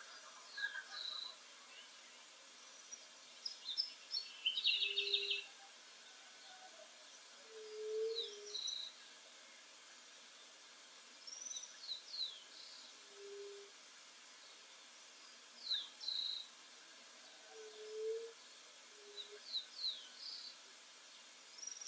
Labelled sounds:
White-tipped Dove (Leptotila verreauxi)
- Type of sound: song